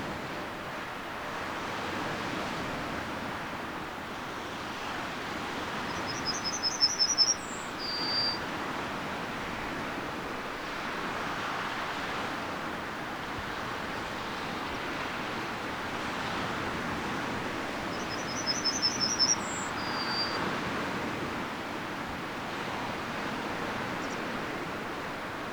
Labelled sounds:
Yellowhammer (Emberiza citrinella)
- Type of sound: song